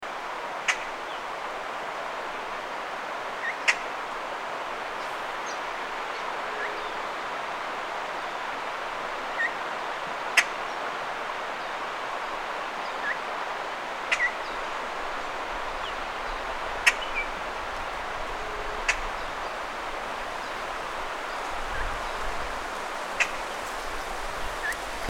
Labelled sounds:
Great-tailed Grackle (Quiscalus mexicanus)
- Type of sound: call
- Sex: male
- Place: near La Concordia, Chiapas, Mexico
- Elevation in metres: 700
- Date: 2015-03-12 15:57